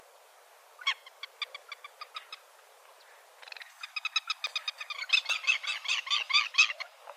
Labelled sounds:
Andean Lapwing (Vanellus resplendens)
- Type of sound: alarm call
- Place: Between Abra Barro Negro and the descend to Balsas, Amazonas, Peru
- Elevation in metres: 3400
- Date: 2006-10-02 09:00
- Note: Mobbing a Mountain caracara